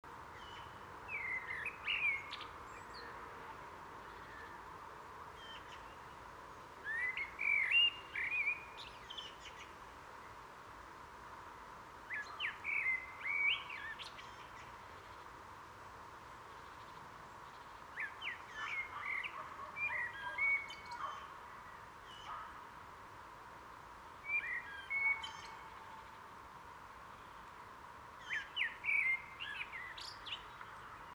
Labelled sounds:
Common Blackbird (Turdus merula)
- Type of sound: song
- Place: Warszawa, Wyścigi, Poland
- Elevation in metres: 100
- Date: 2012-04-12 12:30